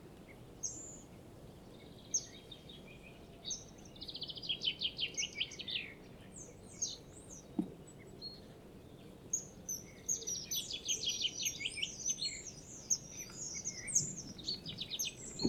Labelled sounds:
Common Kingfisher (Alcedo atthis)
- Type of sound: call, duet, song
- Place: Berlin, Berlin, Germany
- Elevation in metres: 30
- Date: 2020-03-27 08:20
- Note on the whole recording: a pair of kingfishers ready to mate, soft sounds at the beginning, followed by louder and faster sequence, no change of location